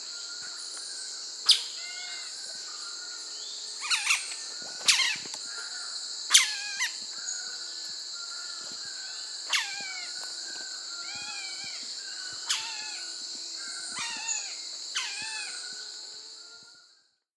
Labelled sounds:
Amazonian Barred Woodcreeper (Dendrocolaptes certhia)
- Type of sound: call
- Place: Reserva Natural Palmarí, Rio Javarí, AM, Brazil
- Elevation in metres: 80
- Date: 2019-01-19 10:30
- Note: at an antswarm